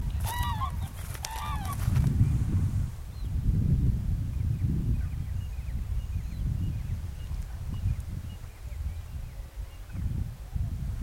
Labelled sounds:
Common Crane (Grus grus)
- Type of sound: call
- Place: Nava Talaw/Kharaghoda Tank. Surendranagar, Gujarat, India
- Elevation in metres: 10
- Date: 2019-02-05 18:19